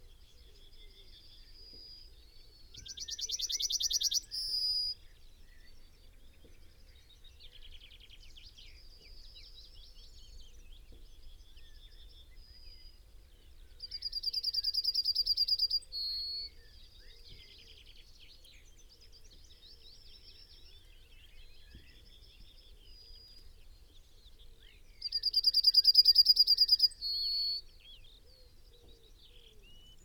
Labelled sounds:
Yellowhammer (Emberiza citrinella)
- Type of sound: song
- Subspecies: citrinella
- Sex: male
- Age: adult
- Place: Ryedale District, (near Helperthorpe), North Yorkshire, England, United Kingdom
- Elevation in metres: 80
- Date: 2019-06-08 06:32